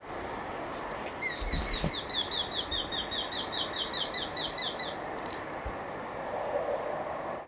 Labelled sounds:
Eurasian Hobby (Falco subbuteo)
- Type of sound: call
- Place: King's Lynn and West Norfolk District (near Bawsey), Norfolk, England, United Kingdom
- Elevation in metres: 10
- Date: 2022-10-02 07:00